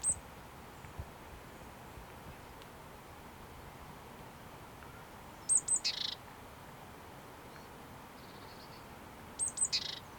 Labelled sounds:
Great Tit (Parus major)
- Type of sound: call